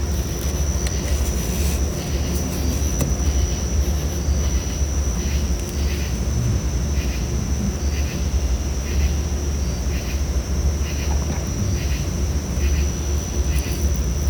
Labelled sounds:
Eunemobius carolinus
- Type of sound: calling song
- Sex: male
- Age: adult
- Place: Yard, Croton, New York, United States
- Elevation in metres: 30
- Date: 2022-07-25 01:05
- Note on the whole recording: Recorded out a window of a suburban house. E. carolinus is the stuttering trill that periodically slows down significantly. Rarely seen, this small but abundant species calls mostly at night, though also during the day in fall, and is one of the last to be heard in November. The usual vernacular name is "Carolina Ground-Cricket"